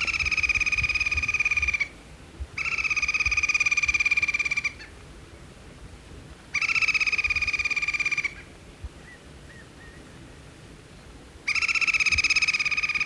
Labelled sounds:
Andean Flicker (Colaptes rupicola)